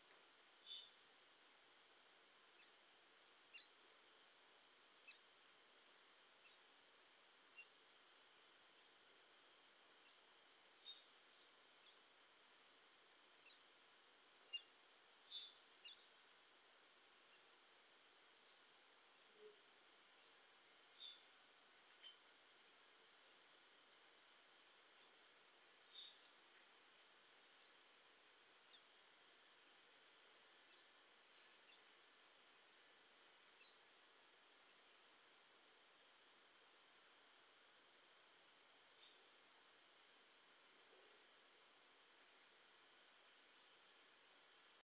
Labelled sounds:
Pied Falconet (Microhierax melanoleucos)